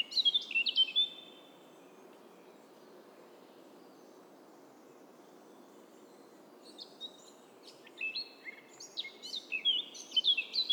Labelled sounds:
Eurasian Blackcap (Sylvia atricapilla)